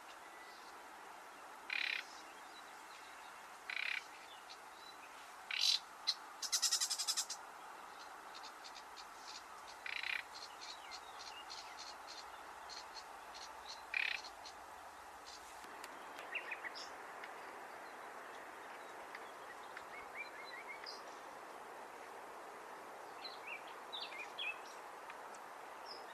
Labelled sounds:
Common Nightingale (Luscinia megarhynchos)
- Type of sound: alarm call